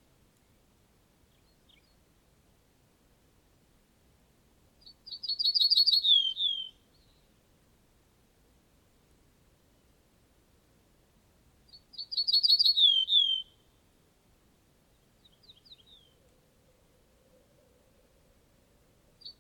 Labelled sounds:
Ortolan Bunting (Emberiza hortulana)
- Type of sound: song